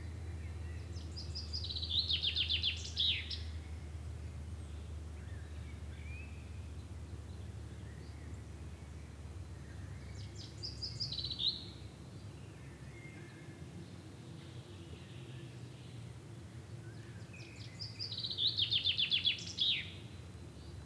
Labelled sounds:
Common Chaffinch (Fringilla coelebs)
- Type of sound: song